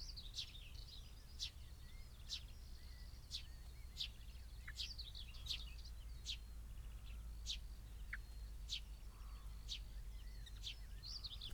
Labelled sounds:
Common Whitethroat (Curruca communis)
- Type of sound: song